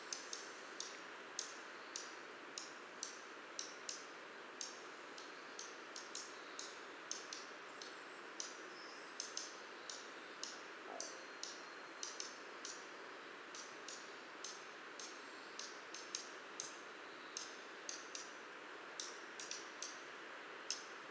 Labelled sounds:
Dark-eyed Junco (Junco hyemalis)
- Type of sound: call
- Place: Jones Lake, Canada
- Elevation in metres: 650
- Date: 2019-07-21 05:30